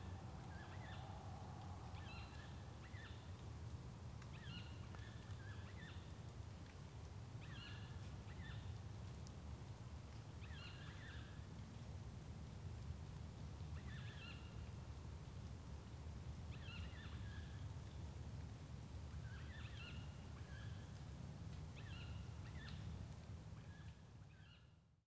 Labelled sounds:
Tawny Owl (Strix aluco)
- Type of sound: begging call